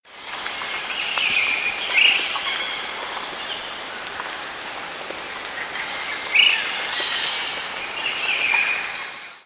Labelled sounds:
Short-crested Flycatcher (Myiarchus ferox)
- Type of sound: call
- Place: Matoury, La Levée, French Guiana
- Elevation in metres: 10
- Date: 2019-09-11 07:00